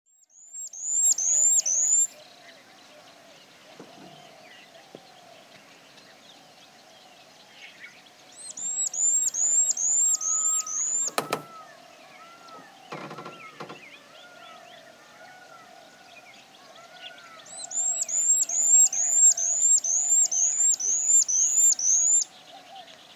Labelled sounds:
Jerdon's Bush Lark (Mirafra affinis)
- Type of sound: call
- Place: Udawalawa National Park, Sri Lanka
- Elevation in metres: 100
- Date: 2021-01-27 15:30